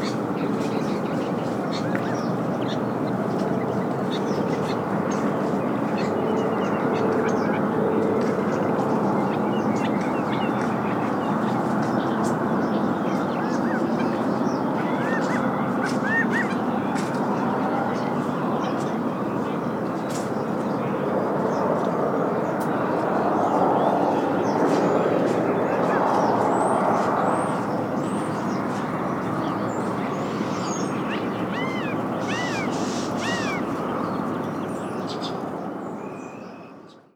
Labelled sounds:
Gambel's Quail (Callipepla gambelii)